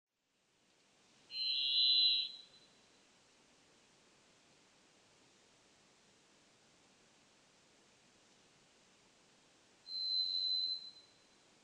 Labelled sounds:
Varied Thrush (Ixoreus naevius)
- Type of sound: song
- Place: La Push, WA, United States
- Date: 2012-07-19 09:00
- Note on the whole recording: Part 3 of 3, continuous recording cut in three. Same bird on XC107838, XC107840, and XC107842